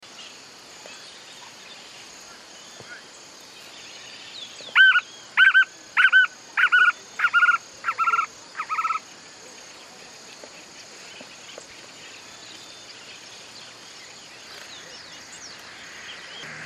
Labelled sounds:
White-eared Puffbird (Nystalus chacuru)
- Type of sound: song
- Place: Viçosa, Minas Gerais, Brazil
- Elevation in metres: 800
- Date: 2012-09-10 16:30